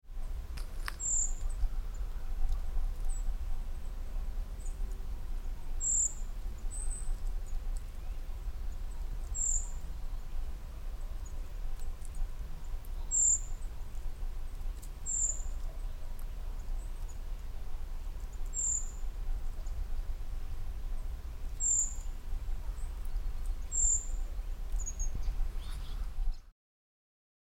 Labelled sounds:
Eurasian Treecreeper (Certhia familiaris)
- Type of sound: call
- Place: Gmina Iłowo-Osada (near Iłowo-Osada), Działdowo County, Warmian-Masurian Voivodeship, Poland
- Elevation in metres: 160
- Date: 2016-12-21 09:30